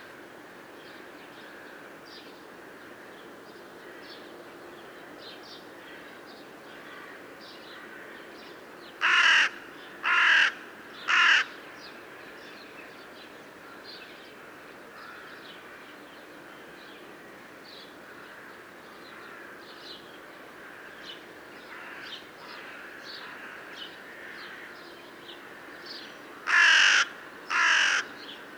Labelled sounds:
Hooded Crow (Corvus cornix)
- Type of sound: flight call